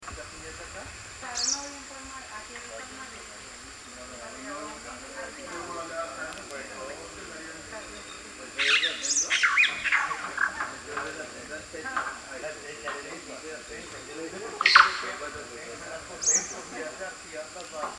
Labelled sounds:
Yellow-bellied Dacnis (Dacnis flaviventer)
- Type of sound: call
- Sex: male
- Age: adult
- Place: Rio Javarí, AM. Reserva Natural Palmarí, Brazil
- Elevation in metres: 80
- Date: 2020-09-22 10:30